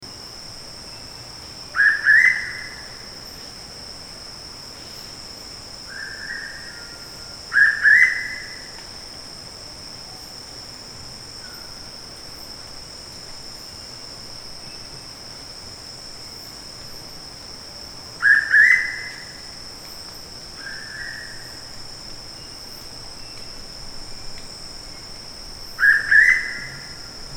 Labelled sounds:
Hooded Pitta (Pitta sordida)
- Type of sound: song
- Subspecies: novaeguineae
- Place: North Salawati, Raja Ampat, West Papua, Indonesia
- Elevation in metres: 60
- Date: 2013-08-01 12:38